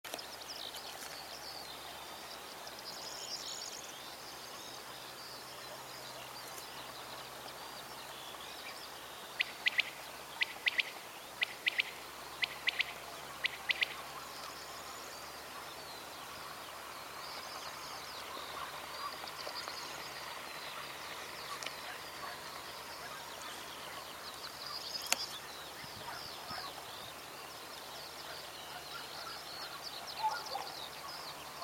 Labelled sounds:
Common Quail (Coturnix coturnix)
- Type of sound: song
- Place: Gmina Sędziejowice (near Kamostek), Łask County, Łódź Voivodeship, Poland
- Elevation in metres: 180
- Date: 2013-06-22 10:00